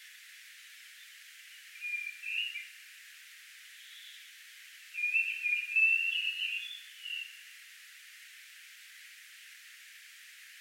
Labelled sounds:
Mistle Thrush (Turdus viscivorus)
- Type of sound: song